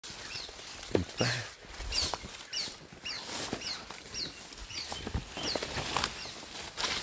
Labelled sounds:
Naked-faced Barbet (Gymnobucco calvus)
- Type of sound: call
- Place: Akure forest Reserve, Nigeria
- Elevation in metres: 320
- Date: 2023-06-05 10:46
- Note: Walking in my grandfather's farm along the Akure Forest reserve with my uncle. There my uncle pointed to a flock of about 4 birds, on a very, very tall tree with many holes in the ground. I was able to id-the birds to the family, African barbets. They are known as ìpẹ́ẹ̀ in the local dialect (Akure/Ilara-Mokin dialect of Yoruba). However the location where the birds were was quite far from where I was but I recorded what I assumed to be the call of the bird. However, not exactly sure if the call I recorded was them